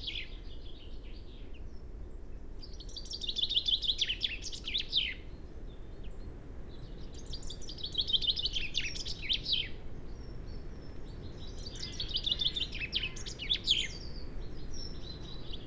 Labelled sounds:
Common Chaffinch (Fringilla coelebs)
- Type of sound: song